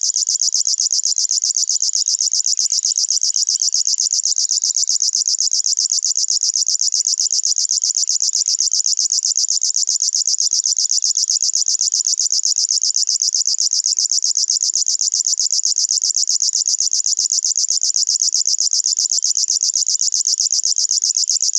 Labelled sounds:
River Warbler (Locustella fluviatilis)
- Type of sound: song